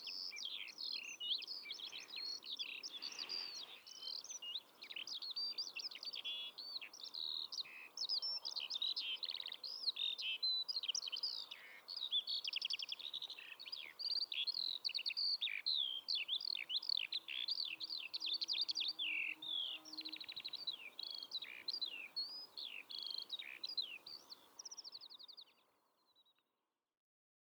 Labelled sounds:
Eurasian Skylark (Alauda arvensis)
- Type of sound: song